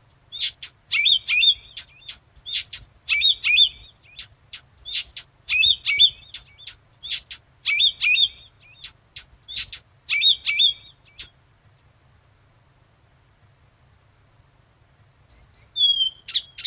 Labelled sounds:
Blyth's Reed Warbler (Acrocephalus dumetorum)